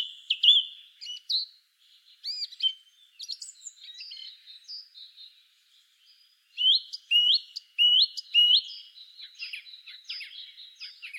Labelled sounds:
Song Thrush (Turdus philomelos)
- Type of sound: song